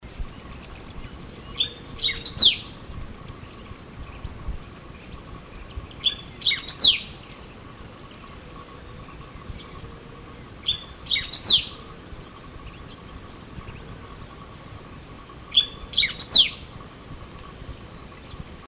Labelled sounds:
Collared Warbling Finch (Poospiza hispaniolensis)
- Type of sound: song
- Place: Guayas: Colinas de Engunga, Ecuador
- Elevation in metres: 300
- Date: 1992-07-23